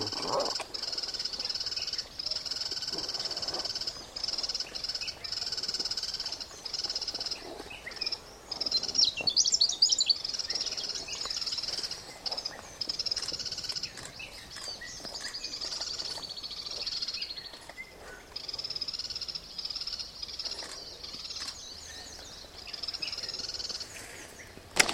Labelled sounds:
Thamnornis (Thamnornis chloropetoides)
- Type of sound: call